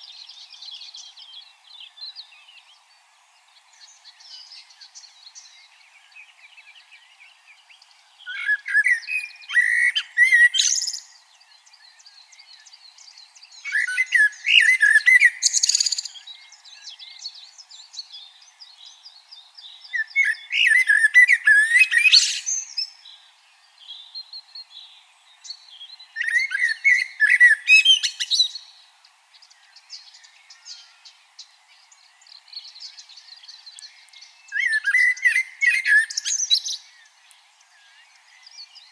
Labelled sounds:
Common Blackbird (Turdus merula)
- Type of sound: song